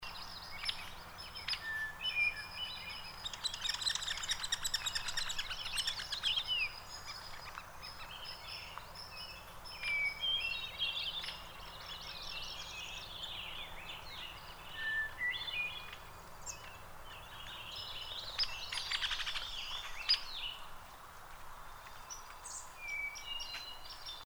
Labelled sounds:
Hairy Woodpecker (Leuconotopicus villosus)
- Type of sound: call, wika-wika
- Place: Seawall, ME, United States
- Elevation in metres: 0
- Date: 2014-07-11 07:00